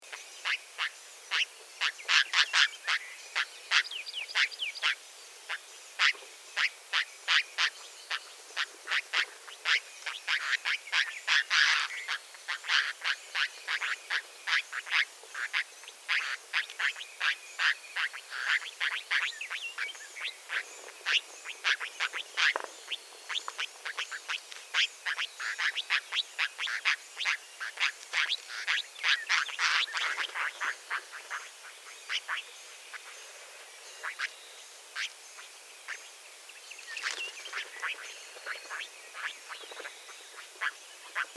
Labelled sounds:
Mexican Jay (Aphelocoma wollweberi)
- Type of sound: call
- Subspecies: couchii
- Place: Boot Springs Trail, Big Bend National Park, Brewster Co., Texas, United States
- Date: 2009-05-18 09:00
- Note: quiet calls given when members of the flock are in close proximity foraging